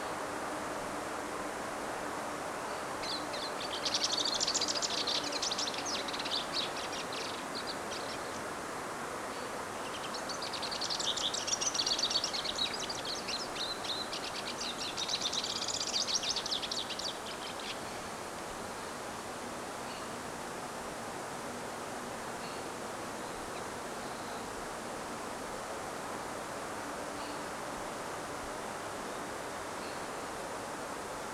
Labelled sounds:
Black-chinned Siskin (Spinus barbatus)
- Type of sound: song